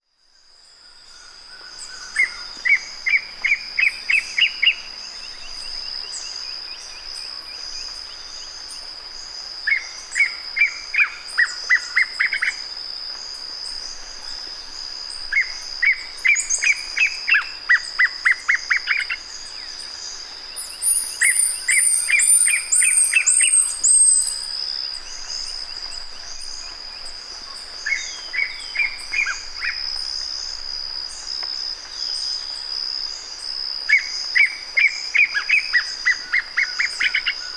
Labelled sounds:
Black Antbird (Cercomacroides serva)
- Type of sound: duet
- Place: Wild Sumaco Lodge, Cantón Archidona, Napo, Ecuador
- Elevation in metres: 1500
- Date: 2024-03-07 07:03